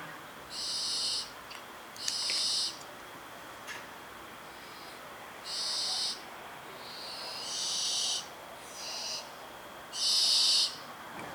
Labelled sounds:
Western Barn Owl (Tyto alba)